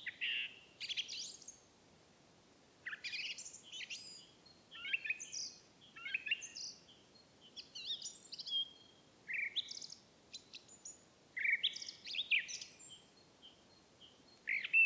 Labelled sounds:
Song Thrush (Turdus philomelos)
- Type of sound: song